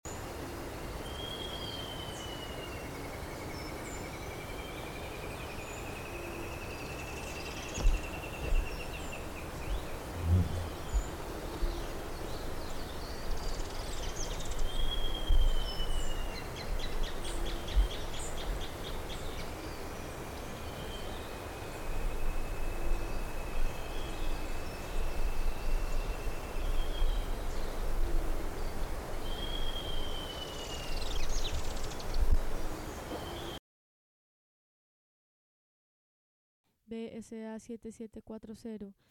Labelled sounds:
Tyrannine Woodcreeper (Dendrocincla tyrannina)
- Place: La Cristalina, Colombia
- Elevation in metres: 3100
- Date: 2002-02-21